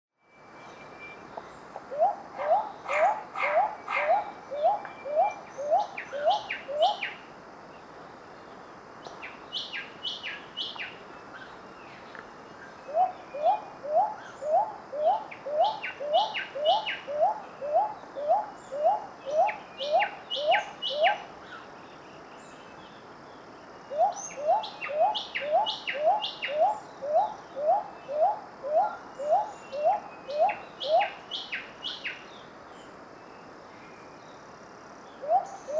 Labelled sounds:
Amboyna Cuckoo-Dove (Macropygia amboinensis)
- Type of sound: song
- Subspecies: cinereiceps
- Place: Trauna Gap, Western Highlands Province, Papua New Guinea
- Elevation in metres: 1650
- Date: 2013-11-16 07:25